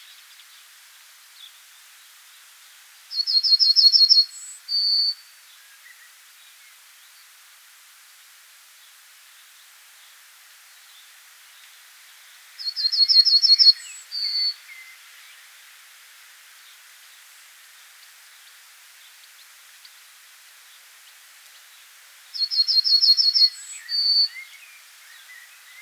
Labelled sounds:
Yellowhammer (Emberiza citrinella)
- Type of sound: song
- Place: Vorpommern-Rügen (near Sundhagen), Mecklenburg-Vorpommern, Germany
- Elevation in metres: 10
- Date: 2021-05-13 17:10